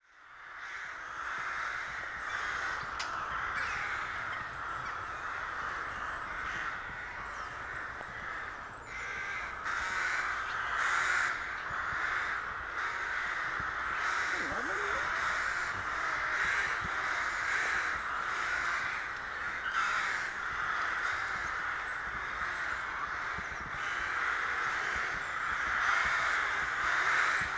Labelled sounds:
Rook (Corvus frugilegus)
- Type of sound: call
- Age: adult
- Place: Lurgan Park, Craigavon, Northern Ireland, United Kingdom
- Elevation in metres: 50
- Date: 2021-12-26 15:00
- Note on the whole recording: Large group (50+) calling very strongly in vicinity of traditional colony; not preparing to nest yet but on first calm, sunny afternoon for three days perhaps starting to think about it